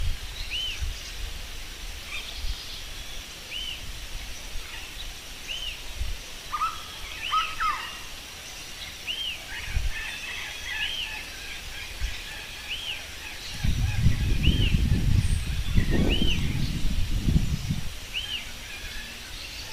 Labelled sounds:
Chilean Elaenia (Elaenia chilensis)
- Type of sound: call
- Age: adult
- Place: Doutor Pedrinho, State of Santa Catarina, Brazil
- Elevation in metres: 850
- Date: 2023-02-28 09:24